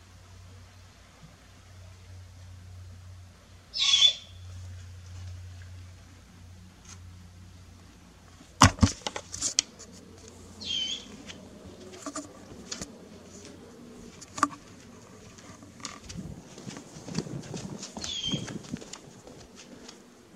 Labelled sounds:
Great Horned Owl (Bubo virginianus)